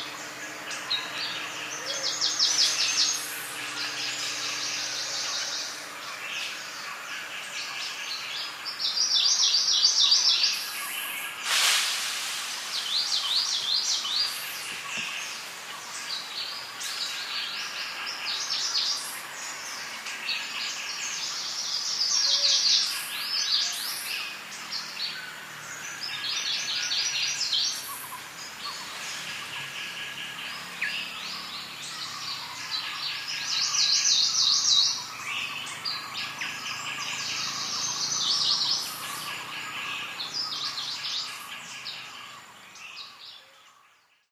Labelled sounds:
Claudia's Leaf Warbler (Phylloscopus claudiae)
- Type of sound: song